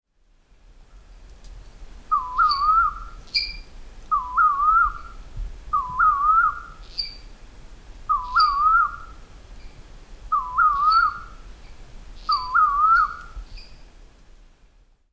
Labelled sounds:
Silky-tailed Nightjar (Antrostomus sericocaudatus)
- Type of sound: song
- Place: Campo Belo do Sul - Santa Catarina State, Brazil
- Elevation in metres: 1017
- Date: 2012-09-07 18:42